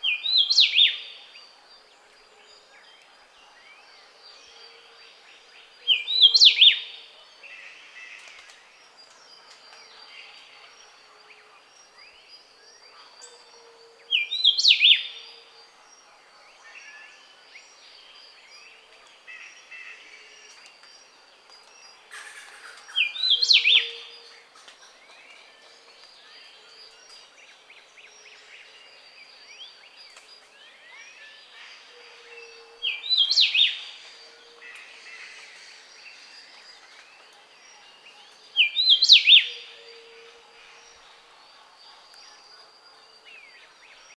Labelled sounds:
Happy Wren (Pheugopedius felix)
- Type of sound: song